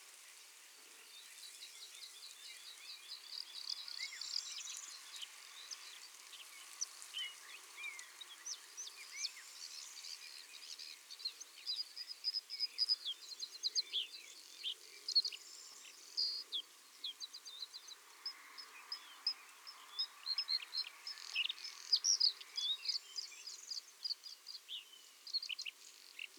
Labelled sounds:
Bluethroat (Luscinia svecica)